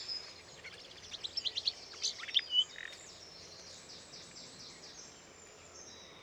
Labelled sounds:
Marsh Warbler (Acrocephalus palustris)
- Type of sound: mimicry/imitation, song
- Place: Gif-sur-Yvette, Essonne, Île-de-France, France
- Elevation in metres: 60
- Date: 2020-05-21 09:00